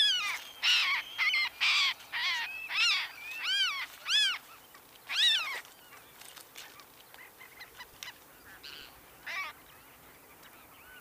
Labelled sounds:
Bonaparte's Gull (Chroicocephalus philadelphia)
- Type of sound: flight call